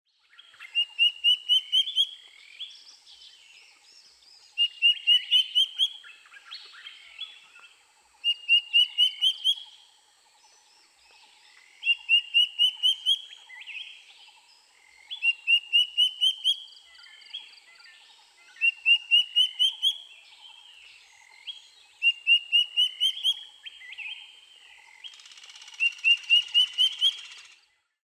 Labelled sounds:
Square-tailed Drongo-Cuckoo (Surniculus lugubris)
- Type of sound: song
- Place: Tambon Huai Mae Priang, Amphoe Kaeng Krachan, Chang Wat Phetchaburi, Thailand
- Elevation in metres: 360
- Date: 2016-02-16 07:00